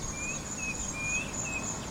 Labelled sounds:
Klaas's Cuckoo (Chrysococcyx klaas)
- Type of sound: song
- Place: Hwange, Matabeleland North, Zimbabwe
- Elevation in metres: 950
- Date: 2014-11-16 17:00